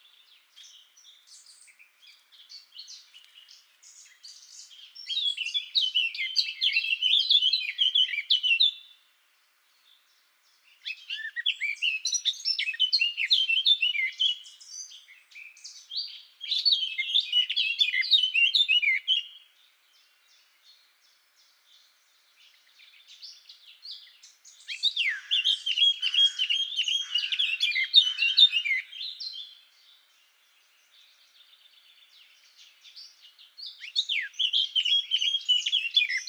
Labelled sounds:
Eurasian Blackcap (Sylvia atricapilla)